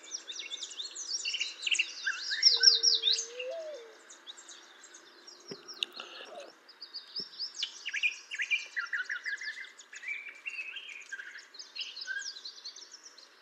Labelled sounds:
Curve-billed Thrasher (Toxostoma curvirostre)